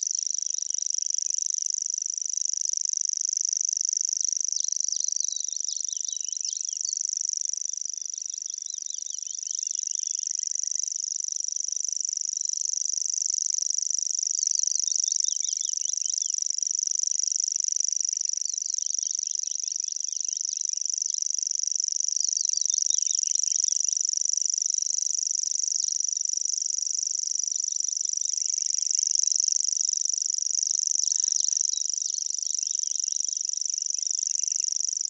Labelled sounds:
Common Grasshopper Warbler (Locustella naevia)
- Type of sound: song